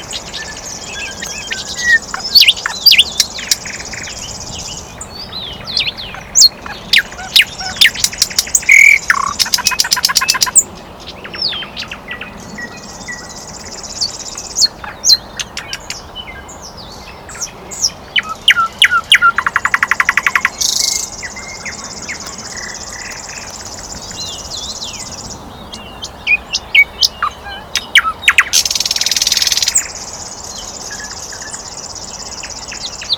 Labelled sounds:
Thrush Nightingale (Luscinia luscinia)
- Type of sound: song